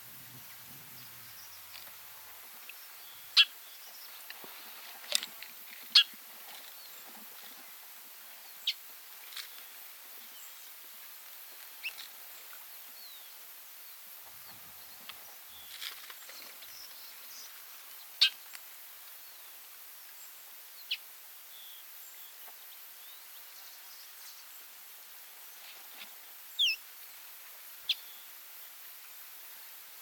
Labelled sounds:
Plumbeous Seedeater (Sporophila plumbea)